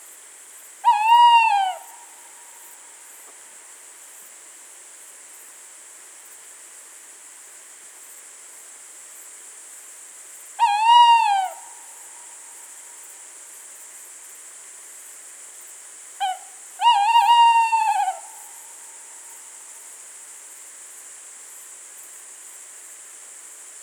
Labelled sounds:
Tawny Owl (Strix aluco)